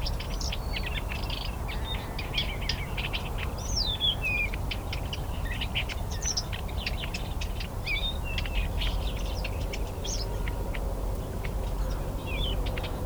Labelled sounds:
Blyth's Reed Warbler (Acrocephalus dumetorum)
- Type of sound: song